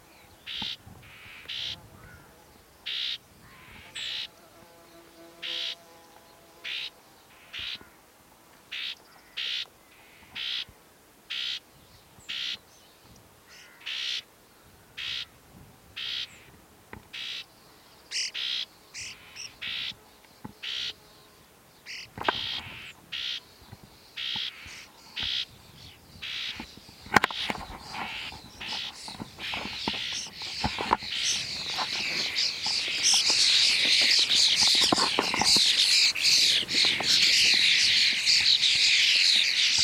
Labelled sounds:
Common Whitethroat (Curruca communis)
- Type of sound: alarm call
- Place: Cork, County Cork, Ireland
- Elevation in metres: 50
- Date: 2018-06-12 13:51
- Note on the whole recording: Some scolding calls from a pair of Common Whitethroats, then the almost deafening cacophony from a flock of over 200 Common Starlings as they flew by before the Common Whitethroats became audible again. I left shortly afterwards, in case I was the cause for the pair's alarm, though I can't exclude some other cause